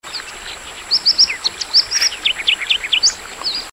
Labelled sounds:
Grass Wren (Cistothorus platensis)
- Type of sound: song
- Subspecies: lucidus
- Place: Cartago, Costa Rica
- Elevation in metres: 1500
- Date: 2012-07-08
- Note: In an area of grasses at the edge of Cartago